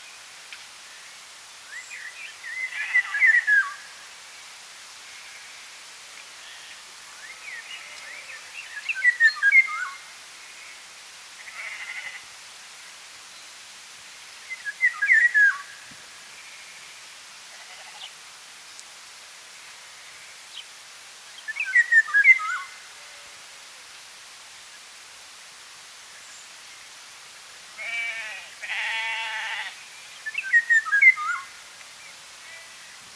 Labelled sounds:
Eurasian Golden Oriole (Oriolus oriolus)
- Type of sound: song